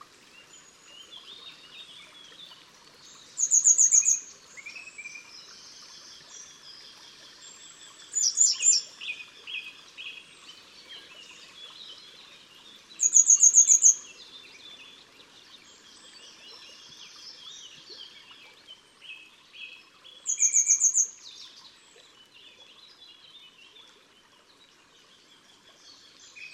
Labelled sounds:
Grey Wagtail (Motacilla cinerea)
- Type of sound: song